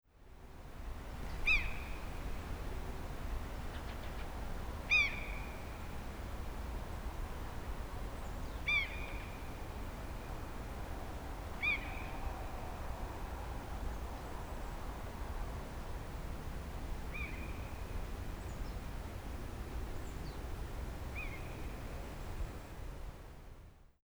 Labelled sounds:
Common Buzzard (Buteo buteo)
- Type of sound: flight call
- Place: Naturpark Stromberg-Heuchelberg, Baden-Württemberg, Germany
- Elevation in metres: 280
- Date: 2015-12-08
- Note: Meadow close to mixed forest. Late afternoon